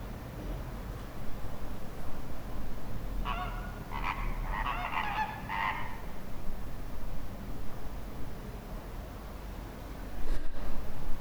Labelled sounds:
Greater Flamingo (Phoenicopterus roseus)
- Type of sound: nocturnal flight call
- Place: Valencia city, Comunidad Valenciana, Spain
- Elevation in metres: 10
- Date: 2020-03-12 00:30